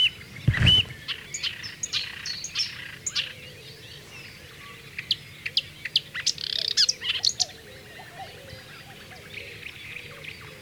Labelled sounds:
Marsh Warbler (Acrocephalus palustris)
- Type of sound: song